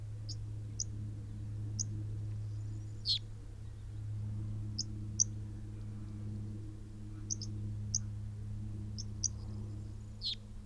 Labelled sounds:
Corn Bunting (Emberiza calandra)
- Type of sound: call
- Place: Ryedale District (near West Lutton), North Yorkshire, England, United Kingdom
- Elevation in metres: 110
- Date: 2015-07-15 07:23